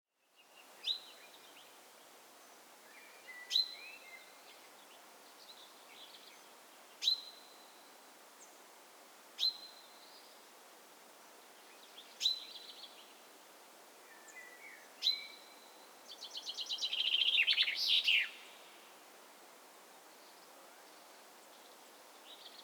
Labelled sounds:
Common Chaffinch (Fringilla coelebs)
- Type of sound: call, song
- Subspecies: transcaspia
- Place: Khakestar, Razavi Khorasan Province, Iran
- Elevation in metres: 1600
- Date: 2022-05-02 13:20